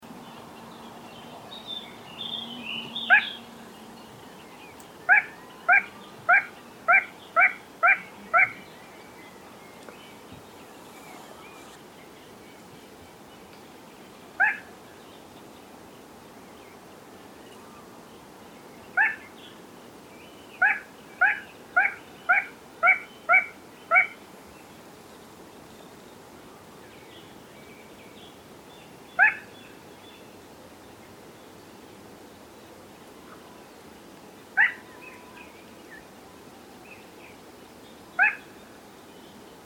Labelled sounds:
Little Crake (Zapornia parva)
- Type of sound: song
- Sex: male
- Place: Uppsala, Uppsala län, Sweden
- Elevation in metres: 10
- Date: 2021-06-03 22:30